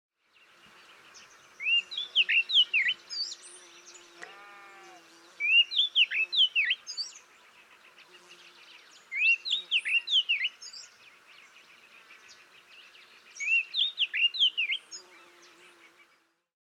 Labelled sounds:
Chiguanco Thrush (Turdus chiguanco)
- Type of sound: song
- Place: Potreros de Yala, Jujuy, Argentina
- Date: 2013-10-19 08:00